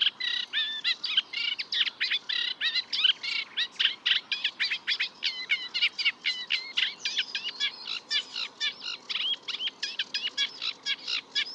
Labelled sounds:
Eurasian Reed Warbler (Acrocephalus scirpaceus)
- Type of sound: song